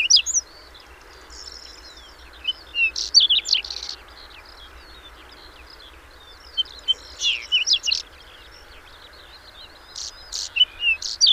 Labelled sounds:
Whinchat (Saxicola rubetra)
- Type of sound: song